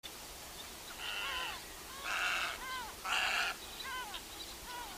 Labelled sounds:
Little Egret (Egretta garzetta)
- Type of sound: call
- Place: salinas de bonanza, sanlúcar de barrameda, cádiz, andalucía, Spain
- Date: 2016-08-07